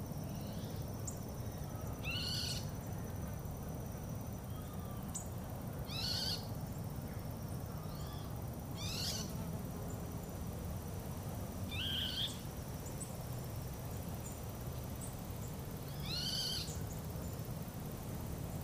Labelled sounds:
Orange-billed Nightingale-Thrush (Catharus aurantiirostris)